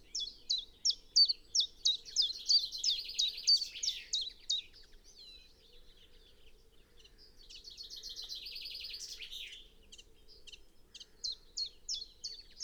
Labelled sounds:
Common Chiffchaff (Phylloscopus collybita)
- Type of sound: song